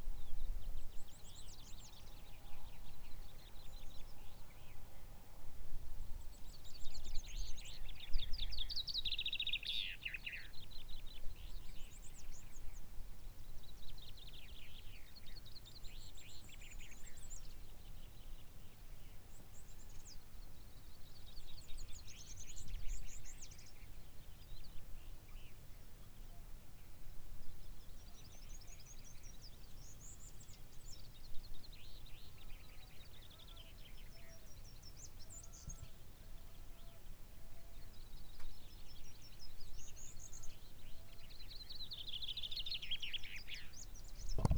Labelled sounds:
Common Chaffinch (Fringilla coelebs)
- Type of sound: song